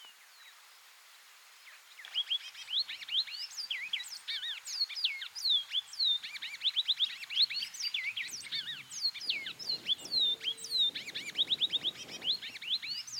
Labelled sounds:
Great-billed Seed Finch (Sporophila maximiliani)
- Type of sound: song
- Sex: male
- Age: adult
- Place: Beni Department, Bolivia
- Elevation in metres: 160
- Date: 2022-01-31 09:16
- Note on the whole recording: same bird as XC702187